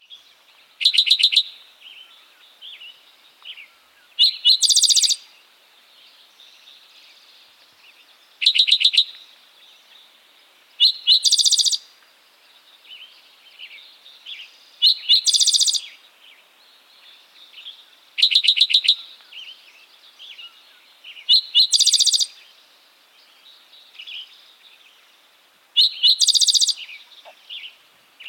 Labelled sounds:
Spotted Towhee (Pipilo maculatus)
- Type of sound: song
- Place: Spring Brook Trail, El Dorado Spgs, Boulder County, Colorado, United States
- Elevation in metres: 1800
- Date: 2017-06-18 05:07
- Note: A Spotted Towhee going off along the Fowler Trail. This is the same individual as in XC376224 and XC376227